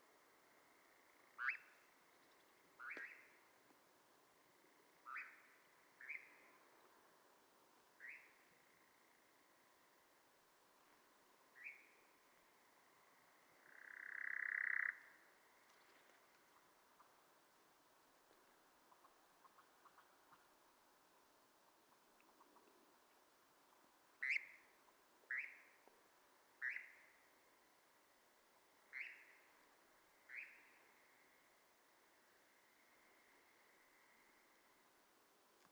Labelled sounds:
European Nightjar (Caprimulgus europaeus)